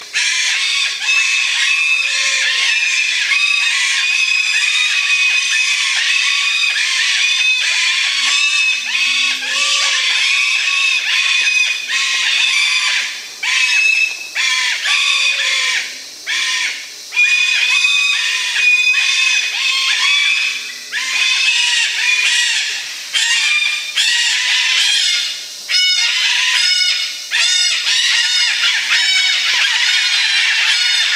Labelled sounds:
Blue-eyed Cockatoo (Cacatua ophthalmica)
- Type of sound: call
- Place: Near Kimbe Bay, New Britain, Bismarck Archipelago, Papua New Guinea
- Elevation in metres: 80
- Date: 2008-09-01 08:40